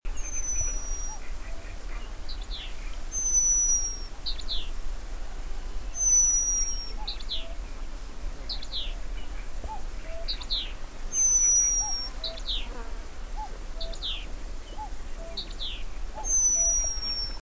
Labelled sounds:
Black-headed Penduline Tit (Remiz macronyx)
- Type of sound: song
- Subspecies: ssaposhnikowi
- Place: Topar lakes, Topar, Almaty Province, Kazakhstan
- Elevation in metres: 358
- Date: 2008-06-19